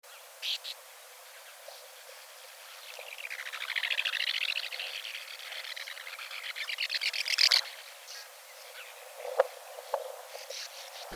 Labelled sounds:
Pale Martin (Riparia diluta)
- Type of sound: call, song
- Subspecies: diluta
- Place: Alat District, Bukhara Province, Uzbekistan
- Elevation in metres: 190
- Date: 2014-05-09 14:00